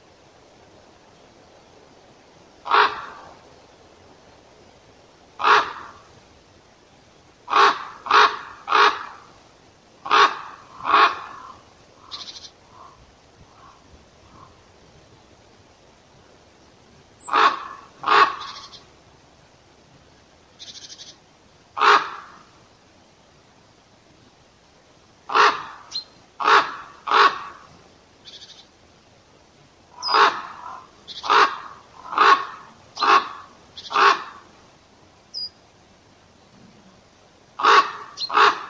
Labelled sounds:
Northern Raven (Corvus corax)
- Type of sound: call